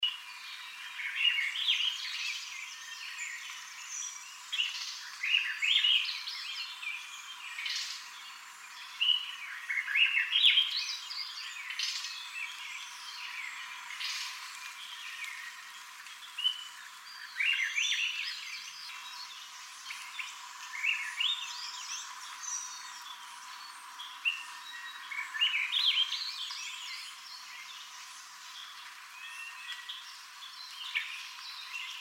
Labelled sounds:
Swainson's Thrush (Catharus ustulatus)
- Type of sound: alarm call, song
- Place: Pichincha, Ecuador
- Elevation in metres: 1400
- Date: 2014-12-24 08:00
- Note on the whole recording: Another Swainson's Thrush was giving alarm call of 'whit whit'. There is also probably a flycatcher. The lower frequency upto 1k sound has been filtered